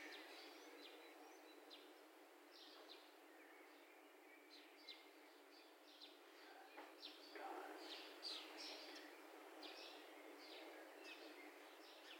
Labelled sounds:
House Sparrow (Passer domesticus)